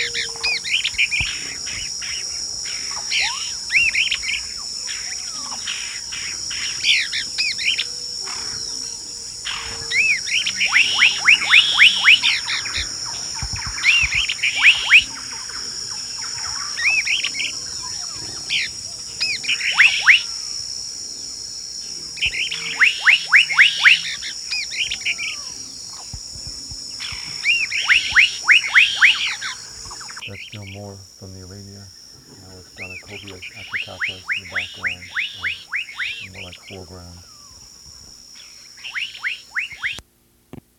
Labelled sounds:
Large Elaenia (Elaenia spectabilis)
- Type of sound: song